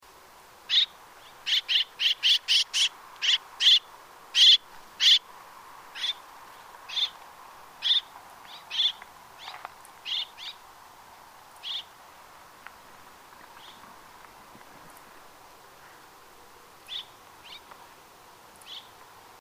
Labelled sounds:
Red-rumped Swallow (Cecropis daurica)
- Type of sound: flight call
- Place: Serrall de les Espadelles, El Priorat, Catalunya, Spain
- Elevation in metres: 700
- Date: 2016-08-21 19:44